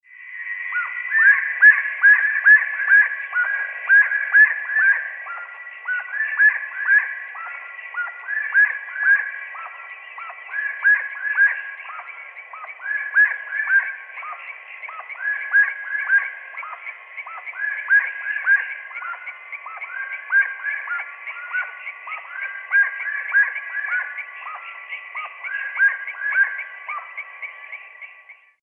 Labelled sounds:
Slaty-breasted Wood Rail (Aramides saracura)
- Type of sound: song
- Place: Sudameris, Itapua, Paraguay
- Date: 2001-11-12